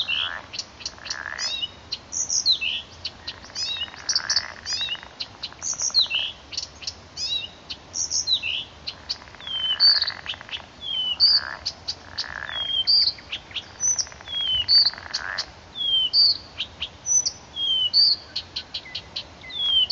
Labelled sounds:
Blyth's Reed Warbler (Acrocephalus dumetorum)
- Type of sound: song